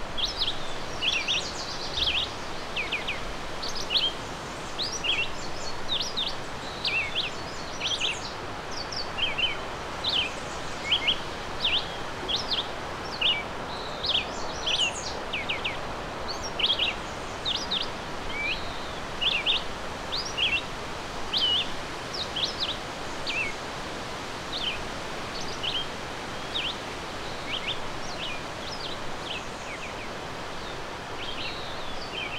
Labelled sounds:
Red-eyed Vireo (Vireo olivaceus)
- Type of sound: song